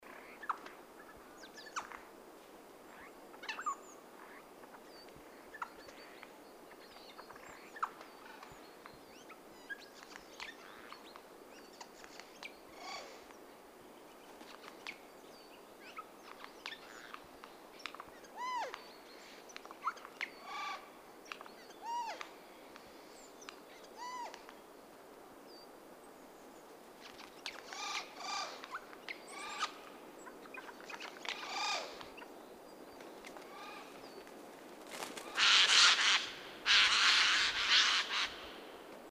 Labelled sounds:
Eurasian Jay (Garrulus glandarius)
- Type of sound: call, song
- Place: Bryansk Region, Nerussa, Russian Federation
- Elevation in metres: 150
- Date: 2009-02-14 12:00